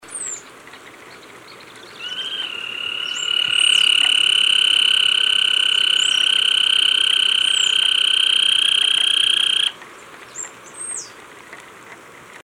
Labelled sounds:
Spillmann's Tapaculo (Scytalopus spillmanni)
- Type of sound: song
- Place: Chimborazo: Oregán, Ecuador
- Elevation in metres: 3200
- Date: 1993-02-09 06:45